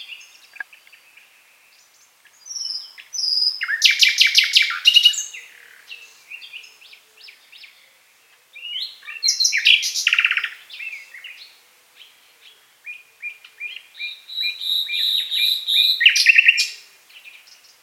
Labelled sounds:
Common Nightingale (Luscinia megarhynchos)
- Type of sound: song